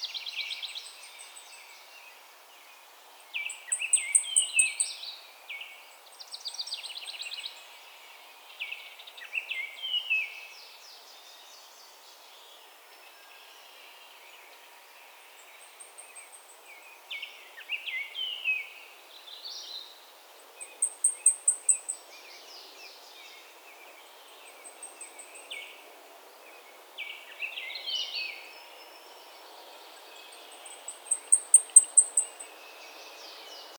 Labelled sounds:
Blackpoll Warbler (Setophaga striata)
- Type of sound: song